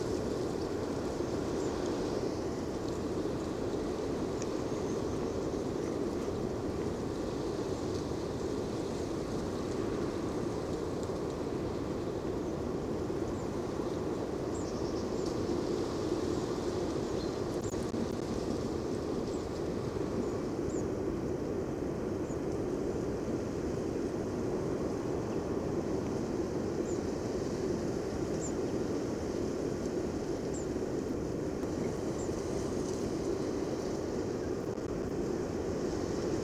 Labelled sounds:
Olive-backed Pipit (Anthus hodgsoni)
- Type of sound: flight call
- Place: Arrondissement de Rochefort (near La Tremblade), Charente-Maritime, Nouvelle-Aquitaine, France
- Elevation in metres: 10
- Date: 2022-11-06 08:30